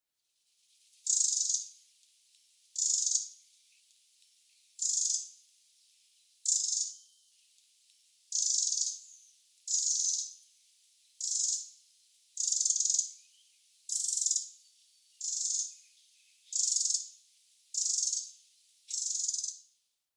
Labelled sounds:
Eurasian Wren (Troglodytes troglodytes)
- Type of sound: call
- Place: Arnhem, Gelderland, Netherlands
- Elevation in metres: 10
- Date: 2016-11-27 08:24
- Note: Deleted some background noises and bird calls. The tenth call is a second bird